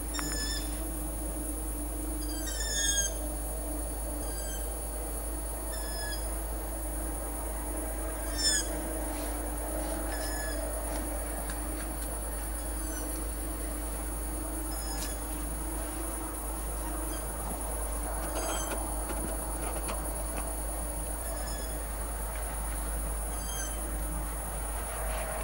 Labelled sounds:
Long-eared Owl (Asio otus)
- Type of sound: begging call
- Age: juvenile
- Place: Osterholz (near Ritterhude), Niedersachsen, Germany
- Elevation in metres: 20
- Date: 2019-08-04 23:00